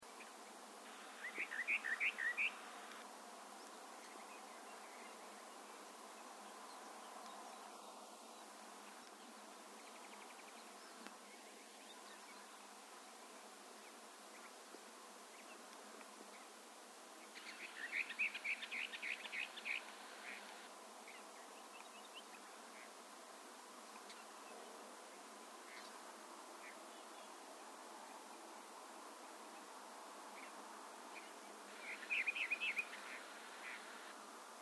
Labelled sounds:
Western Orphean Warbler (Curruca hortensis)
- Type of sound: song
- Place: Leucate, Aude, Languedoc-Roussillon, France
- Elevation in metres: 40
- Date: 2015-05-02 11:30